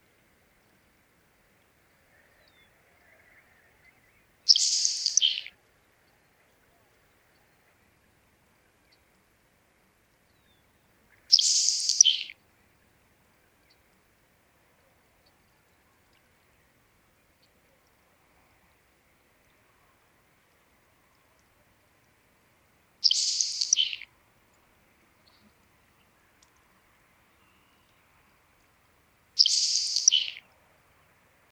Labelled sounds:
Nelson's Sparrow (Ammospiza nelsoni)
- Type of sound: song